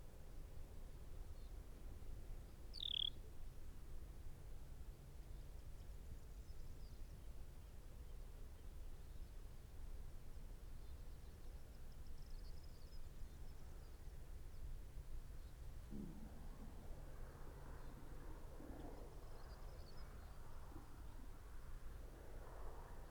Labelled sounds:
Eurasian Skylark (Alauda arvensis)
- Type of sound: call
- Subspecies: arvensis
- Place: Ryedale District (near West Lutton), North Yorkshire, England, United Kingdom
- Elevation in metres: 110
- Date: 2021-07-20 08:06